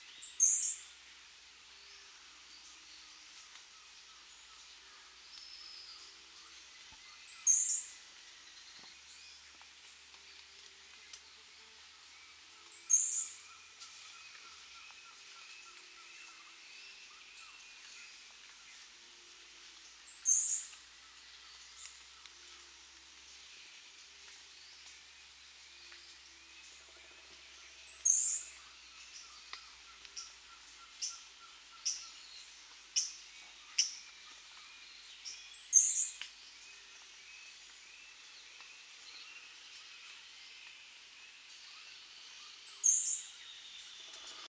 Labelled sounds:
Uniform Finch (Haplospiza unicolor)
- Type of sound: song